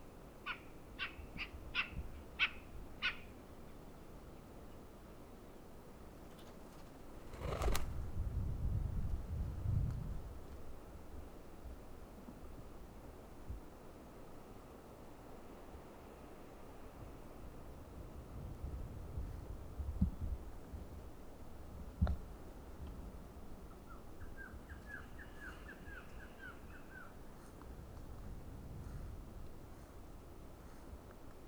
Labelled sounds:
Fuegian Snipe (Gallinago stricklandii)
- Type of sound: nocturnal flight call